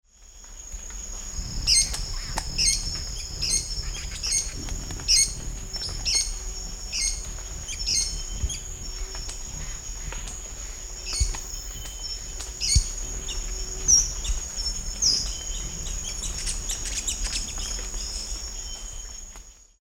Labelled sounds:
White-whiskered Hermit (Phaethornis yaruqui)
- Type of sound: call, song
- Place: Esmeraldas: Awacachi Biological Corridor, Río Bogotá area, Ecuador
- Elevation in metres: 100